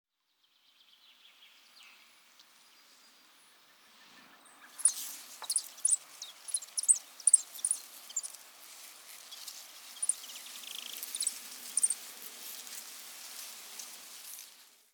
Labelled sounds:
Common Chiffchaff (Phylloscopus collybita)
- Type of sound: call
- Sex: female
- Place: Les Bréviaires, Yvelines, Île-de-France, France
- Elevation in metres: 170
- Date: 1993-03-12 14:00
- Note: accouplement